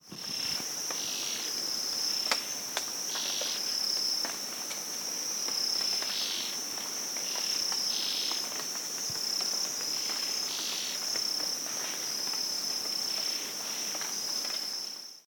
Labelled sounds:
Common Scale-backed Antbird (Willisornis poecilinotus)
- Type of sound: call
- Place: Porto Alegre camp -- Biological Dynamics of Forest Fragments Project, Brazil
- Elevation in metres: 120
- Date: 2018-07-08 08:19